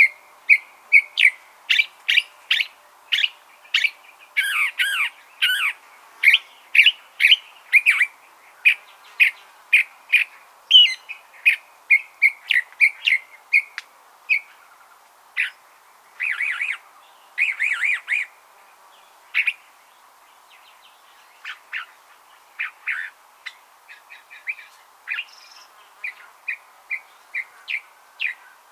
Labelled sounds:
California Thrasher (Toxostoma redivivum)
- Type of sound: song